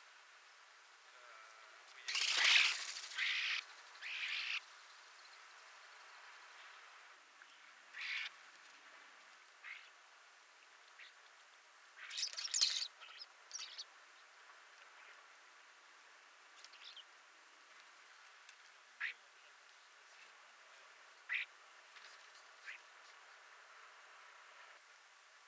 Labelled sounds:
Common Starling (Sturnus vulgaris)